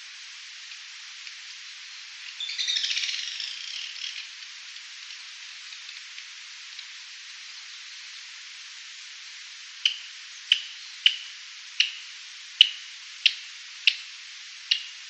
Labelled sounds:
Black-backed Woodpecker (Picoides arcticus)